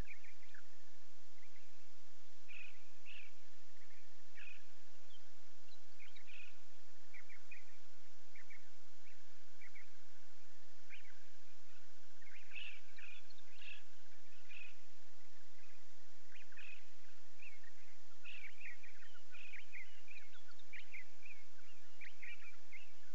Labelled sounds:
Princess Parrot (Polytelis alexandrae)